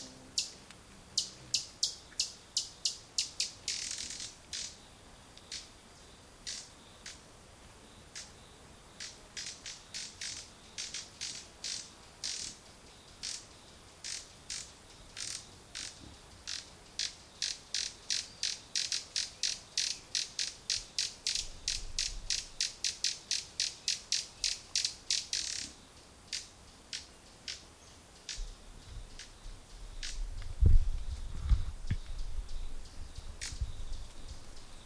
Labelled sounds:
Lesser Violetear (Colibri cyanotus)
- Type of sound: call